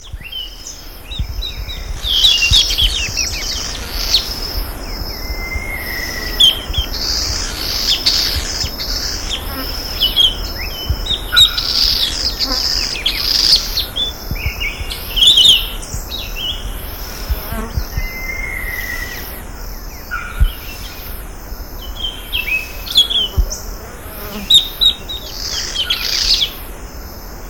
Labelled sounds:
Klages's Antbird (Drymophila klagesi)
- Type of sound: song
- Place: Serrania de San Luis, Falcon, Venezuela
- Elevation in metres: 1000
- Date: 1995-04-30 10:20
- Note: ID certainty 100%. (Archiv. tape 17 side A track 44 seq. A)